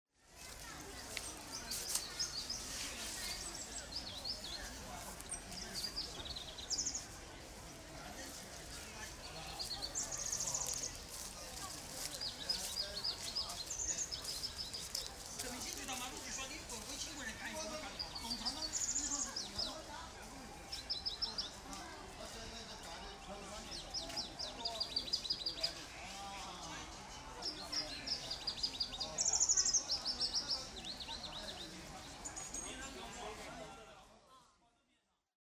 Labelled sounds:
Pallas's Leaf Warbler (Phylloscopus proregulus)
- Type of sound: song
- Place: Summer Palace, Beijing, China
- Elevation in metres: 60
- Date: 2019-05-26 15:57